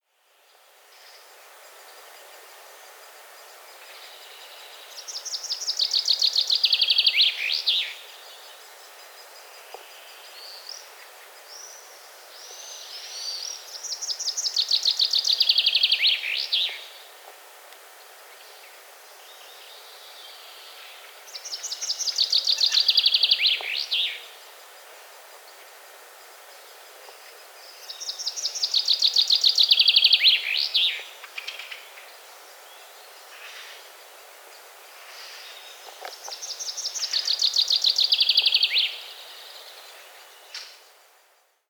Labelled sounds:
Common Chaffinch (Fringilla coelebs)
- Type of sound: song
- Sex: male
- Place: Tiuruniemi, Lappeenranta, South Karelia, Finland
- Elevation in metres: 80
- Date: 2017-06-10 06:37